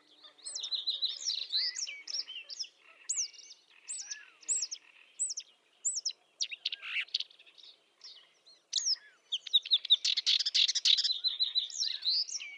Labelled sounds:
Paddyfield Warbler (Acrocephalus agricola)
- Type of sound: song